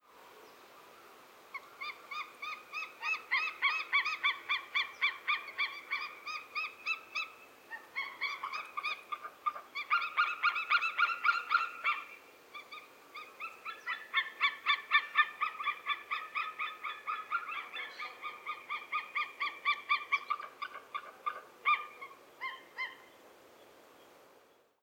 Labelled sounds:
White-tailed Eagle (Haliaeetus albicilla)
- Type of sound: call
- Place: Landkreis Vorpommern-Greifswald (near Bugewitz), Mecklenburg-Vorpommern, Germany
- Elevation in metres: 0
- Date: 2020-07-13 13:30